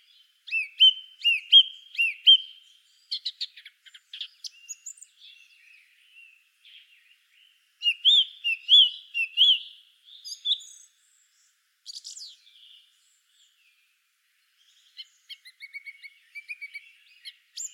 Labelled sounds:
Song Thrush (Turdus philomelos)
- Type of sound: song